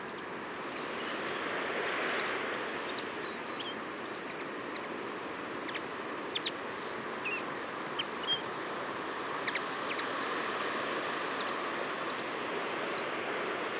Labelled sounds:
Common Linnet (Linaria cannabina)
- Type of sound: flight call, single bird migrating
- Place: Île-de-Sein, Finistère, Bretagne, France
- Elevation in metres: 0
- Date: 2019-10-10 09:00